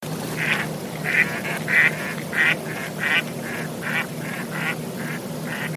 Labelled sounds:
Mallard (Anas platyrhynchos)
- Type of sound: call
- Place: Kuligow, Mazowieckie region, Poland
- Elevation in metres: 60
- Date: 2009-08-06
- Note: calls of a pair of mallards taking flight